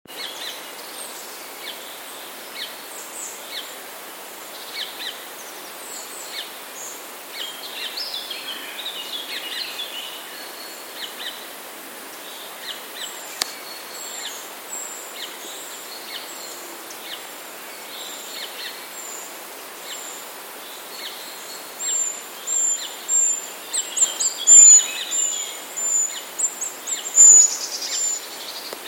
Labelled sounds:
Eurasian Golden Oriole (Oriolus oriolus)
- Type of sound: call
- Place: Spree-Neiße (near Tschernitz), Brandenburg, Germany
- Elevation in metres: 140
- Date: 2014-07-13 10:00
- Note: Forest